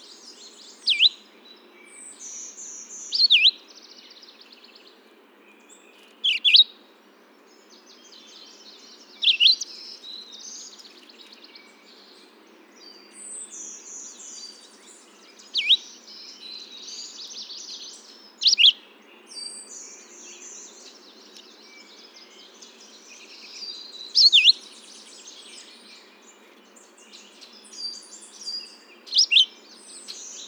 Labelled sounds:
Philadelphia Vireo (Vireo philadelphicus)